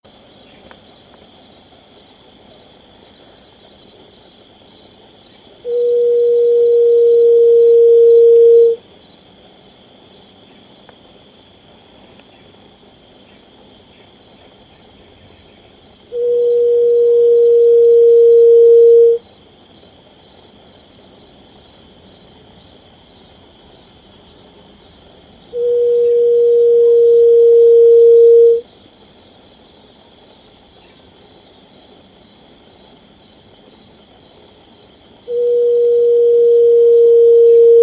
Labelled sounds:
Buff-spotted Flufftail (Sarothrura elegans)
- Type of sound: call
- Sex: male
- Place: Grahamstown, Western District, Eastern Cape, South Africa
- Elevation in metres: 550
- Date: 2016-10-31 21:00
- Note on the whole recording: Advertising call of male bird given from an elevated perch